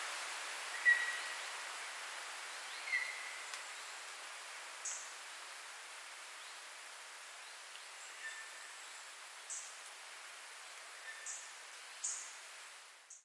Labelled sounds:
Lesser Spotted Eagle (Clanga pomarina)
- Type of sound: call
- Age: juvenile
- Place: Janowo, Nidzica County, Warminsko-Mazurskie, Poland
- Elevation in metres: 140
- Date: 2012-08-04 06:30
- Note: The bird in the nest. Habitat: wet deciduous forest